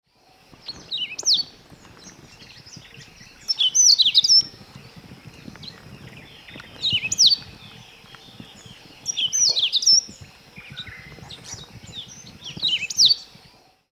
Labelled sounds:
Yellow-fronted Canary (Crithagra mozambica)
- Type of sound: song
- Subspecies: barbata
- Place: Maasai Education Centre, Narok County, Kenya
- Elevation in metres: 1850
- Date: 2017-03-24 06:40